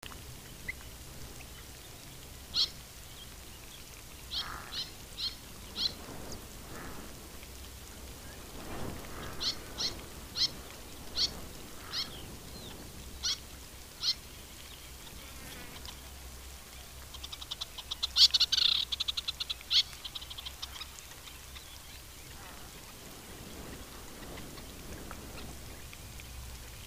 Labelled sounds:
Little Tern (Sternula albifrons)
- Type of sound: flight call
- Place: salinas de bonanza, sanlúcar de barrameda, cádiz, andalucía, Spain
- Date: 2016-06-18